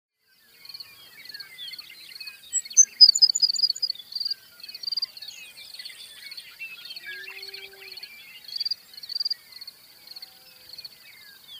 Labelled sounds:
Baird's Sparrow (Centronyx bairdii)
- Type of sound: song
- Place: Grand River NG (near Lodgepole), Perkins County, South Dakota, United States
- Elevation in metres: 800
- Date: 2015-05-26 20:25